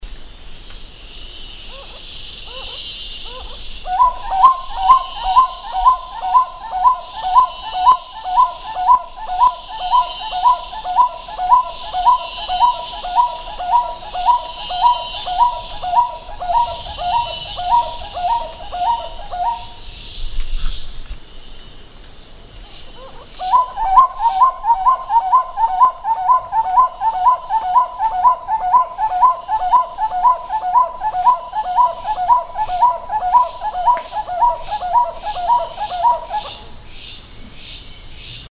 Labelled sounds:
Black-eared Wood Quail (Odontophorus melanotis)
- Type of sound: call
- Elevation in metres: 800
- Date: 2008-08-10